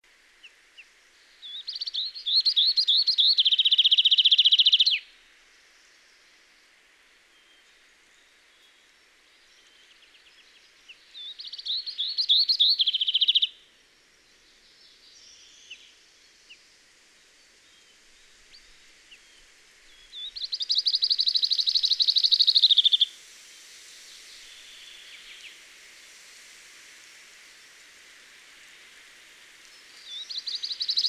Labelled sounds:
Common Chaffinch (Fringilla coelebs)
- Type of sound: aberrant, song
- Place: Leoncin, Poland
- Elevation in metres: 80
- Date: 2014-05-12 16:00